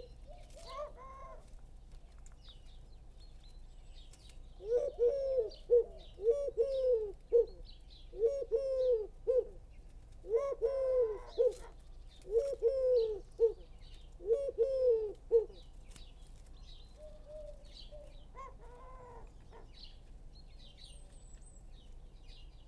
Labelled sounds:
Eurasian Collared Dove (Streptopelia decaocto)